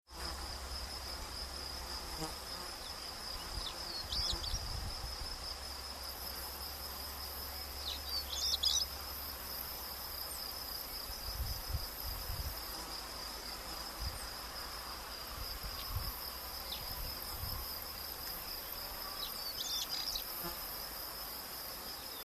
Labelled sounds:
European Stonechat (Saxicola rubicola)
- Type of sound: song
- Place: Planalto da Mourela, Montalegre, Vila Real, Portugal
- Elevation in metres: 1300
- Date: 2019-06-16 15:38
- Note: Singing with food in the beak